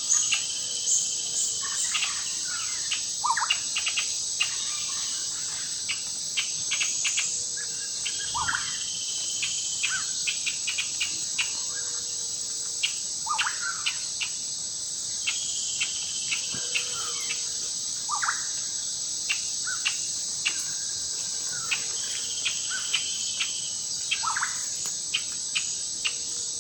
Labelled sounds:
Fasciated Antshrike (Cymbilaimus lineatus)